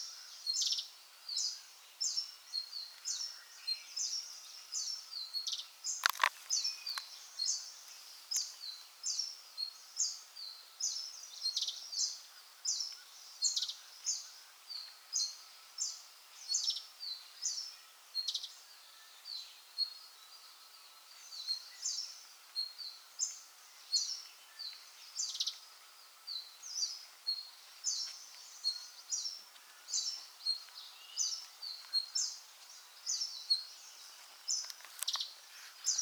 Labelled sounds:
Ultramarine Flycatcher (Ficedula superciliaris)
- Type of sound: call